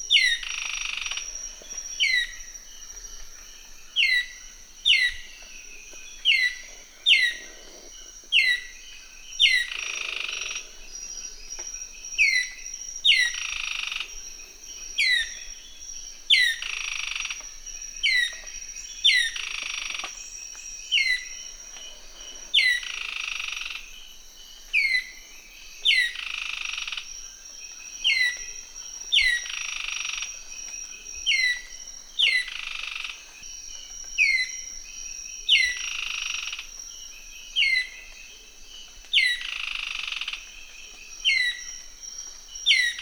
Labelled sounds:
Eastern Woodhaunter (Automolus subulatus)
- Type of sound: song